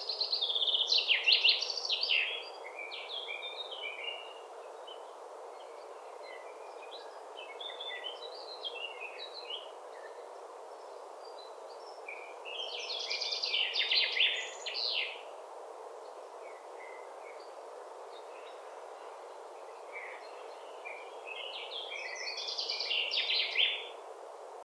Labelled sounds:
Common Chaffinch (Fringilla coelebs)
- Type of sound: song